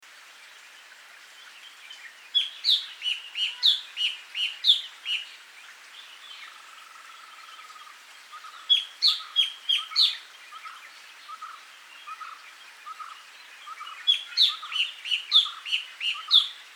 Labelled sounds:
Square-tailed Bulbul (Hypsipetes ganeesa)
- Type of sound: song
- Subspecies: ganeesa
- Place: Kannan Devan Hills, Idukki, Kerala, India
- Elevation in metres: 1500
- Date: 2016-02-03 14:30